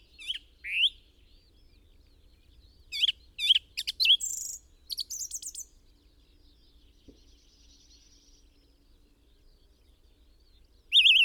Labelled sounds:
Song Thrush (Turdus philomelos)
- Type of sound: song